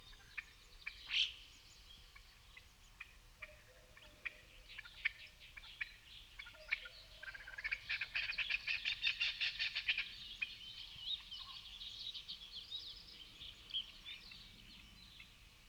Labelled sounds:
Rock Partridge (Alectoris graeca)
- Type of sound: song
- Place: Arrondissement de Thonon-les-Bains (near Vacheresse), Haute-Savoie, Auvergne-Rhône-Alpes, France
- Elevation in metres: 1700
- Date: 2022-06-06 07:00